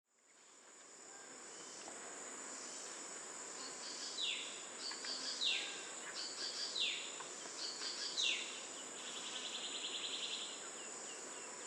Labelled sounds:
White-naped Monarch (Carterornis pileatus)
- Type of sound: call, song
- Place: Lolobata National Park, Binagara Halmahera, Indonesia
- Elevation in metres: 190
- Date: 2015-01-03 15:42